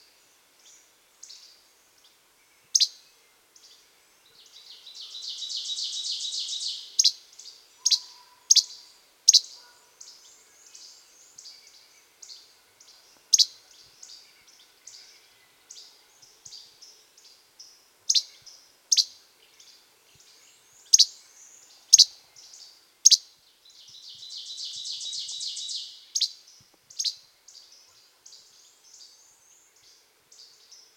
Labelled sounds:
Least Flycatcher (Empidonax minimus)